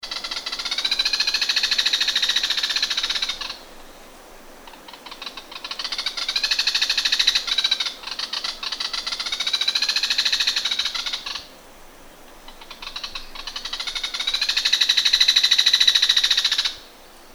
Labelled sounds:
Buff-browed Foliage-gleaner (Syndactyla rufosuperciliata)
- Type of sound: canto
- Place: Catas Altas-MG, Minas Gerais, Brazil
- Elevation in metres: 1370
- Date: 2016-10-11 16:40
- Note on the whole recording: habitat:Santuário do Caraça; recorder:Sony PCM-M10; microphone:Sennheiser ME-066; volume setting:5.; weather:Ensolarado